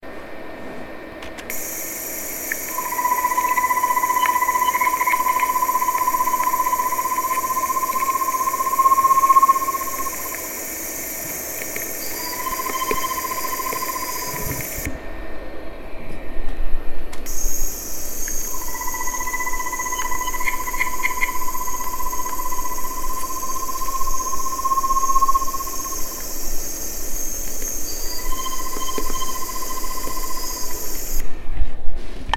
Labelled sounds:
Buff-fronted Owl (Aegolius harrisii)
- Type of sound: song
- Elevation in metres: 1100
- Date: 2022-04-10 05:30